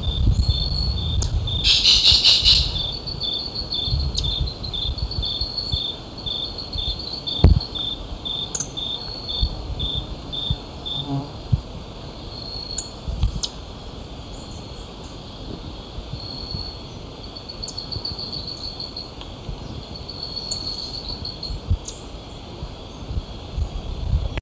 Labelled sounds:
Ashy-throated Bush Tanager (Chlorospingus canigularis)
- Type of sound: call